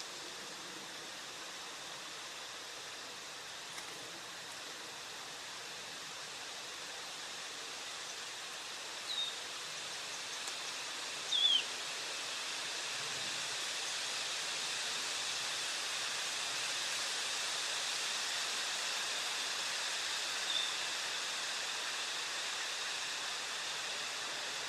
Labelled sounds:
Wood Warbler (Phylloscopus sibilatrix)
- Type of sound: call